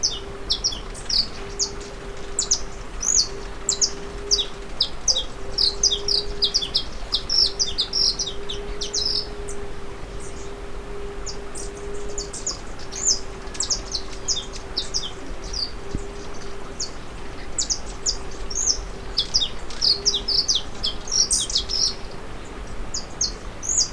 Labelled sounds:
Saffron Finch (Sicalis flaveola)
- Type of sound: song